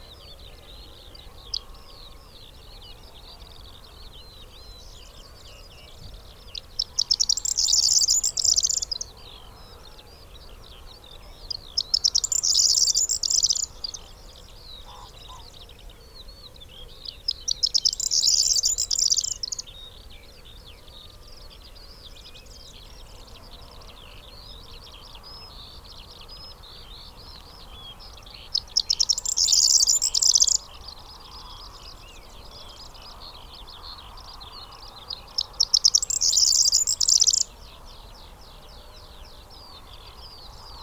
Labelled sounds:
Corn Bunting (Emberiza calandra)
- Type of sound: song